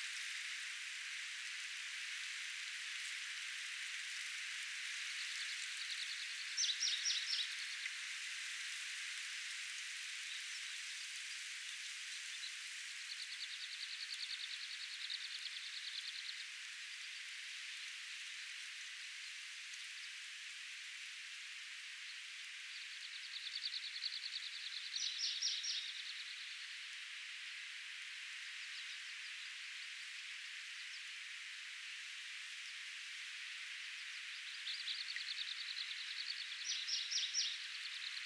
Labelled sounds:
Dusky Warbler (Phylloscopus fuscatus)
- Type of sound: song